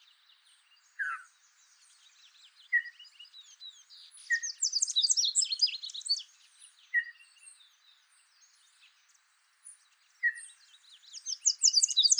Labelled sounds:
Black-striped Sparrow (Arremonops conirostris)
- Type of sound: song